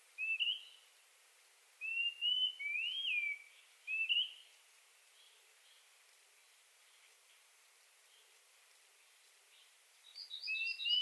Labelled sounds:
Greater Pewee (Contopus pertinax)